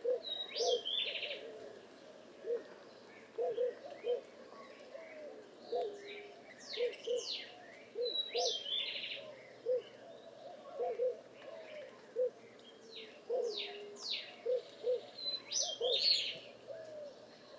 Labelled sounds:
Russet-crowned Motmot (Momotus mexicanus)